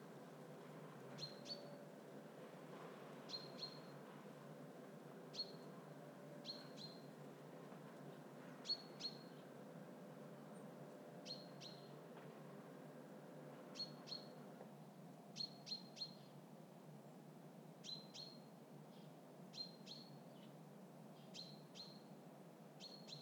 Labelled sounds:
Common Chaffinch (Fringilla coelebs)
- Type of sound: call